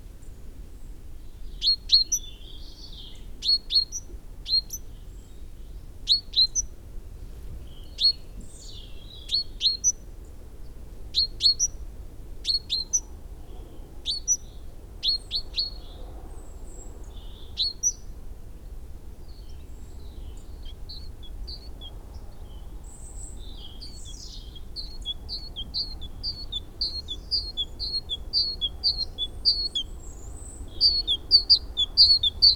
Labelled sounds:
Great Tit (Parus major)
- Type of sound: call